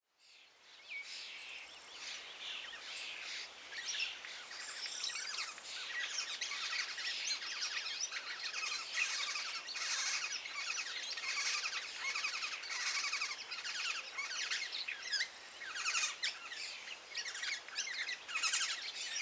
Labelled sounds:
Eurasian Golden Oriole (Oriolus oriolus)
- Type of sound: call, song
- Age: adult
- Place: Valle del Guadiato (near Villaviciosa de Córdoba), Córdoba, Andalucía, Spain
- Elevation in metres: 320
- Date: 2022-05-27
- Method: in the hand
- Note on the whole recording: Grabación realizada en un pequeño bosquete de encinas y pinos rodeado de praderitas y con un cortijo derrumbado en las cercanías